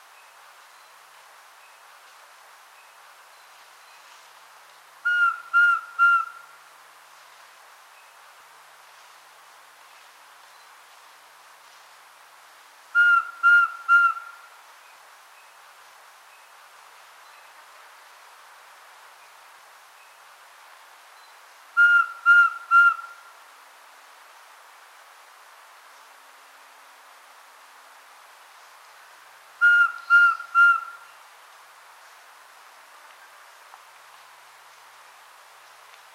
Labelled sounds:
East Brazilian Pygmy Owl (Glaucidium minutissimum)
- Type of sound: song